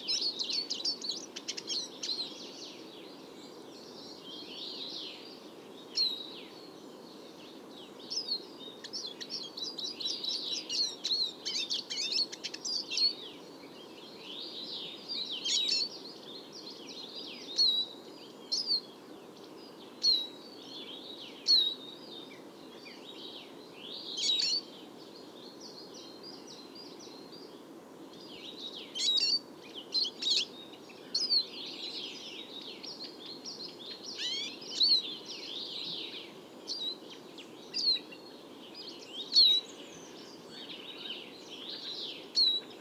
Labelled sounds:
Eurasian Siskin (Spinus spinus)
- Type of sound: song